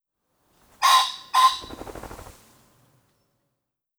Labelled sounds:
Common Pheasant (Phasianus colchicus)
- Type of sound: song
- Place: L'âne qui vole (near Cordes-sur-Ciel), Tarn, Occitanie, France
- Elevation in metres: 180
- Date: 2022-11-12 08:15
- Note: ls5 + xx